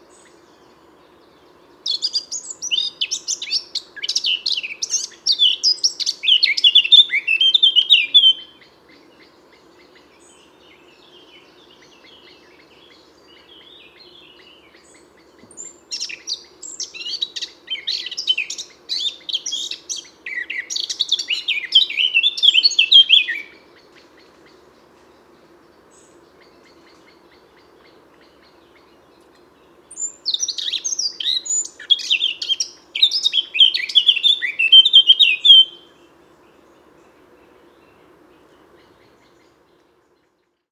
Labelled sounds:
Eurasian Blackcap (Sylvia atricapilla)
- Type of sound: song